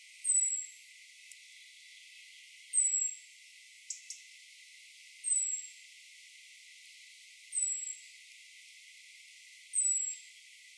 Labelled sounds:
European Robin (Erithacus rubecula)
- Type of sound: alarm call